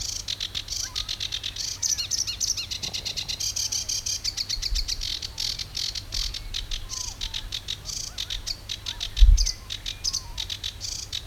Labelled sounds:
Sedge Warbler (Acrocephalus schoenobaenus)
- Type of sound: song
- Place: Vikarbodarna, Sundsvall, Västernorrlands län, Sweden
- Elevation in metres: 0
- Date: 2019-06-11 00:30